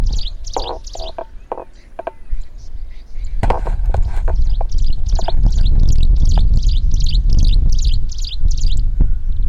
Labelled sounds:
Jungle Prinia (Prinia sylvatica)
- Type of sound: song
- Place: ICRISAT, Telangana, India
- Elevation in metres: 550
- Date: 2019-08-18 08:30